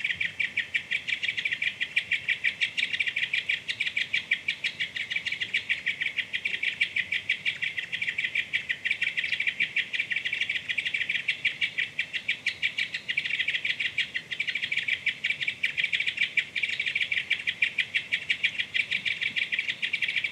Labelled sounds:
Parrot Crossbill (Loxia pytyopsittacus)
- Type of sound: excitement call